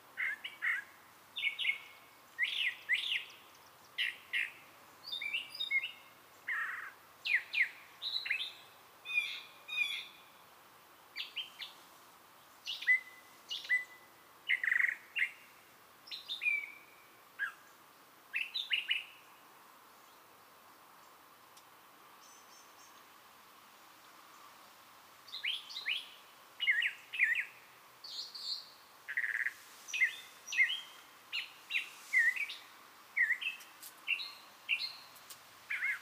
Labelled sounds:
Brown Thrasher (Toxostoma rufum)
- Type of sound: song